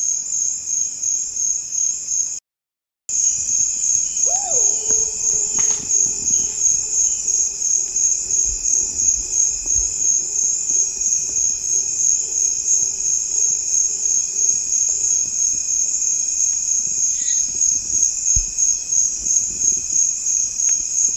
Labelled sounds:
Black-and-white Owl (Strix nigrolineata)
- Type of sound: call